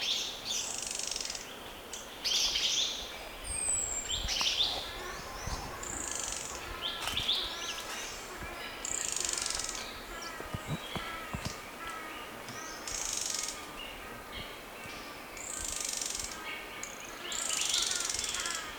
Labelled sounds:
Swynnerton's Robin (Swynnertonia swynnertoni)
- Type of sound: alarm call
- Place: Vikongwa camp and general area, Ndundulu, Udzungwa Mts, Tanzania
- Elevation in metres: 1480
- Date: 2018-11-04 10:42
- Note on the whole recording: Volume increase applied using Audacity. Three birds